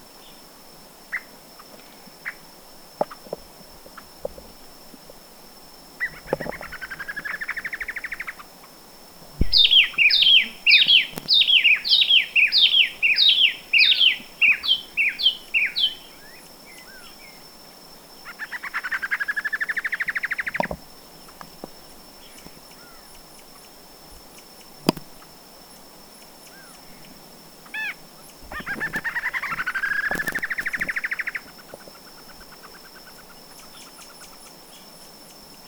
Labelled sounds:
Pectoral Antwren (Herpsilochmus pectoralis)